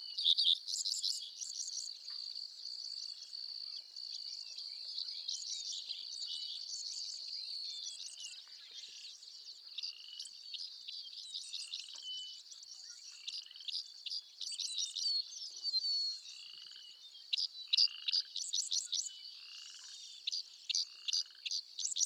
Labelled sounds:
Dickcissel (Spiza americana)
- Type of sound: dawn song